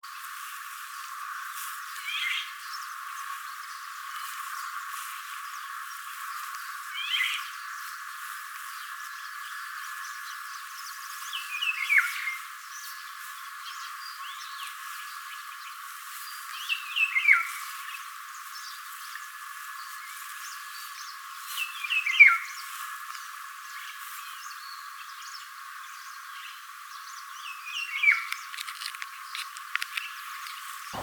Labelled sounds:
Indian Golden Oriole (Oriolus kundoo)
- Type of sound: call, song
- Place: Kitab, Kitab District, Kashkadarya Province, Uzbekistan
- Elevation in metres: 650
- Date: 2014-05-11 06:00